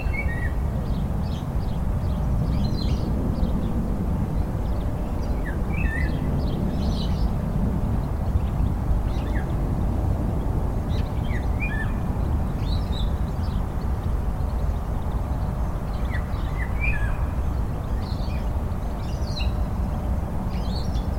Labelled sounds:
Eurasian Golden Oriole (Oriolus oriolus)
- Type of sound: song